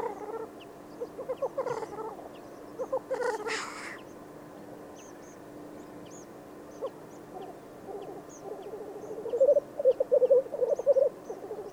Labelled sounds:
Black Grouse (Lyrurus tetrix)
- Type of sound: song